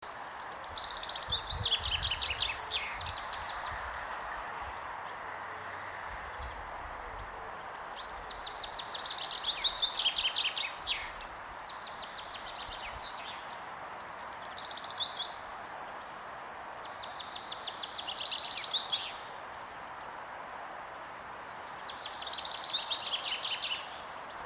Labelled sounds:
Common Chaffinch (Fringilla coelebs)
- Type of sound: call, song
- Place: Kadriorg, Tallinn, Estonia
- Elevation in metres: 20
- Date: 2015-04-05 11:02